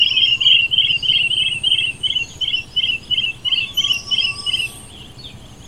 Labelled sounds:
Chestnut-headed Bee-eater (Merops leschenaulti)
- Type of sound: call
- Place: Tambon Mae Phrik, Amphoe Mae Phrik, Chang Wat Lampang, Thailand
- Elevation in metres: 150
- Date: 2020-07-30 18:00
- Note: a flock of at least 10 birds